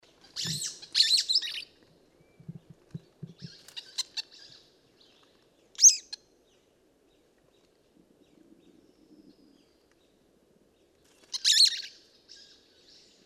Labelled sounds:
Sulphur-bellied Flycatcher (Myiodynastes luteiventris)
- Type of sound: call
- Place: Rancho Santa Barbara, Sonora, Mexico
- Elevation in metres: 1300
- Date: 2018-05-11 06:17
- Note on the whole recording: initially two birds interacting like pair formation, then three birds with some violent chases, sometimes four birds directly involved, and another couple in the area and adding to interactions; seemed like pair formation, without territories really established yet; some interactions with bill snaps or wing rattles, e.g., after 1:11 2:53, 6:49